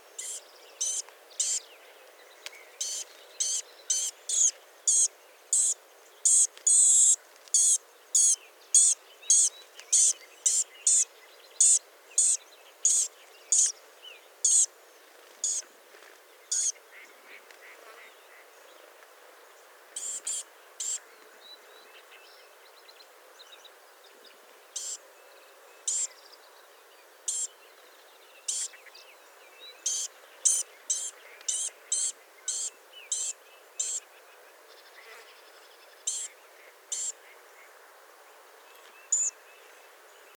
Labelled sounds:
Blue-grey Gnatcatcher (Polioptila caerulea)
- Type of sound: begging call